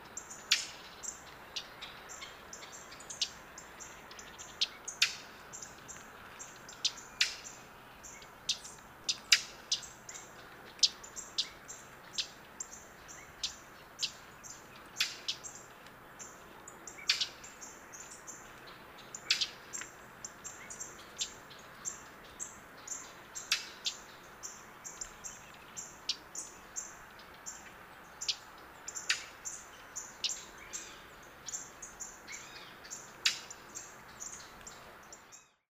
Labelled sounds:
Long-billed Thrasher (Toxostoma longirostre)
- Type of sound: call
- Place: Santa Ana National Wildlife Refuge, Texas, United States
- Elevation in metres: 30
- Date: 2017-12-18 08:59
- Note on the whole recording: two types of calls